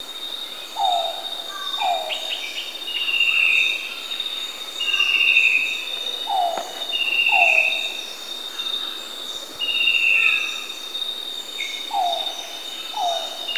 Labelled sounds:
Papuan Boobook (Ninox theomacha)
- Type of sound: song
- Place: Mingre, Arfak Mountains, Indonesia
- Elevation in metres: 1600
- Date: 2019-08-09 05:45